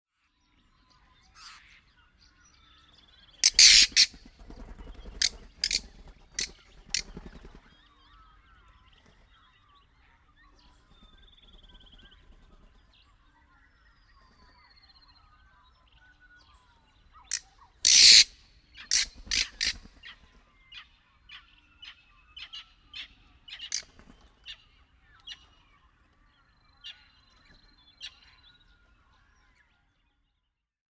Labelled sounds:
Apostlebird (Struthidea cinerea)
- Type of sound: call
- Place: Yathong Nature Reserve, Eastern Boundary, New South Wales, Australia
- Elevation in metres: 190
- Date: 2021-10-06 08:00